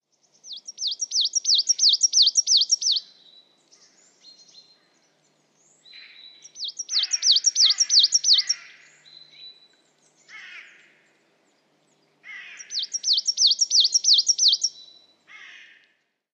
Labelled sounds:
Coal Tit (Periparus ater)
- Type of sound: song
- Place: Baggböle, Umeå, Västerbottens län, Sweden
- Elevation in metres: 10
- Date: 2022-01-19 08:00